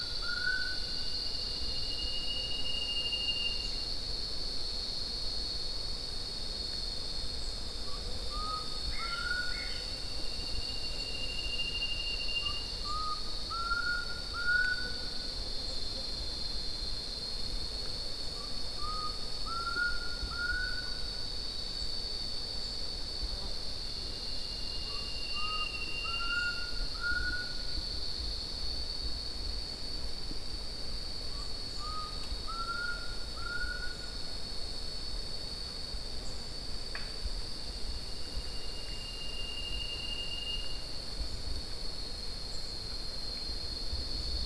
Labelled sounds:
Trilling Cisticola (Cisticola woosnami)
- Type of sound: song
- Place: Chembe Bird Sanctuary, near Kalulushi, Copperbelt, Zambia
- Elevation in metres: 1200
- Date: 2013-11-01 13:00
- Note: the monotonous song, increasing in volume